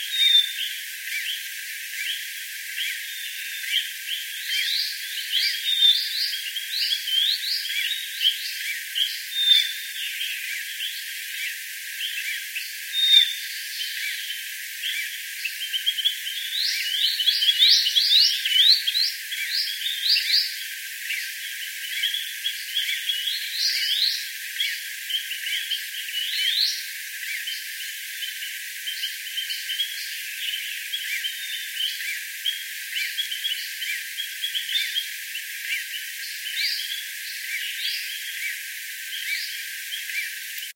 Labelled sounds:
Short-billed Minivet (Pericrocotus brevirostris)
- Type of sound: call